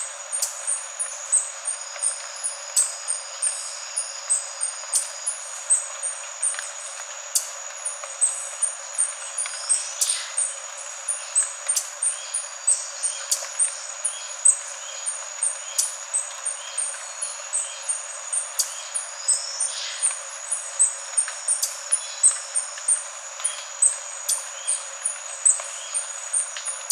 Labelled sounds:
Tooth-billed Hummingbird (Androdon aequatorialis)
- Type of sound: song